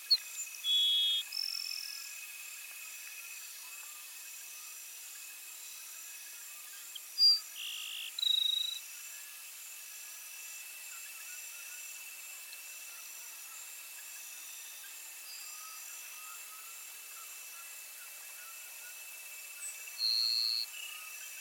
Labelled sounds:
Grassland Sparrow (Ammodramus humeralis)
- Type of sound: song